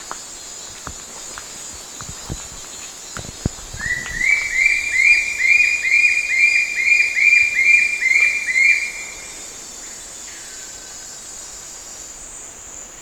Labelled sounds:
Crested Eagle (Morphnus guianensis)
- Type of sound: call
- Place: Potaro-Siparuni, Guyana
- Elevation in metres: 80
- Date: 2012-11-02 10:30
- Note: The eagle crossed the road and perched in the upper understorey. As I couldn't find it, I played some Crested Eagle calls and then he answered! It was now possible to localize him and have scope views